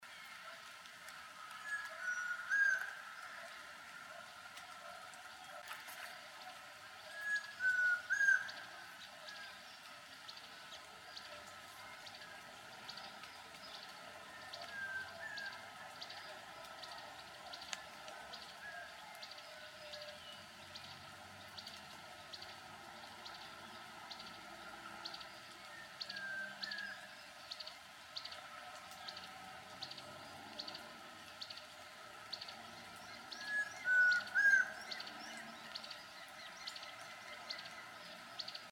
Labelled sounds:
White-throated Tyrannulet (Mecocerculus leucophrys)
- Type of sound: subsong
- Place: Bogotá, Cerros orientales, Pico Águila, Senderos NE a SE de Monserrate, Colombia
- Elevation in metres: 2750
- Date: 2020-06-21 05:33